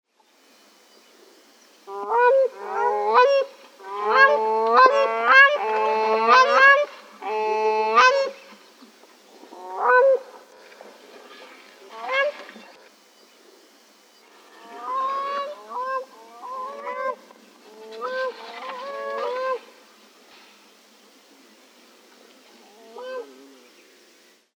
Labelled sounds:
Grey Crowned Crane (Balearica regulorum)
- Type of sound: flight call
- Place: Ngorongoro Conservation Area (crater floor), Arusha, Tanzania
- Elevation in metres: 1750
- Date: 2011-11-13 13:16
- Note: Two adults vocalizing in flight among a group of five individuals. Habitat: open grassland on the shores of lake Magadi